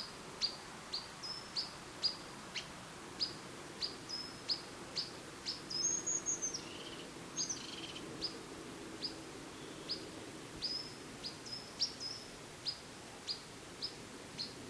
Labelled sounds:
European Pied Flycatcher (Ficedula hypoleuca)
- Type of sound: call